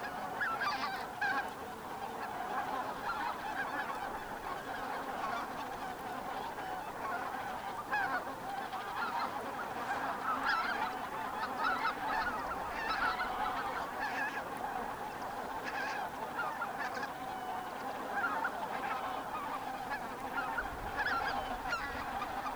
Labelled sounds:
Greater White-fronted Goose (Anser albifrons)
- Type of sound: call